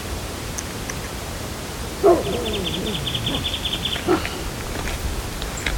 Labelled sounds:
Bridled Titmouse (Baeolophus wollweberi)
- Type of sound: song
- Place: Hereford, Cochise County, Arizona, United States
- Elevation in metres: 1800
- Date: 2021-03-17 12:00
- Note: Bird singing from scrub brush near Beatty's Ranch in Miller Canyon. We had not yet made it into the denser oak thickets. Song repeated for several times but this was the only section I was able to salvage due to the barking dog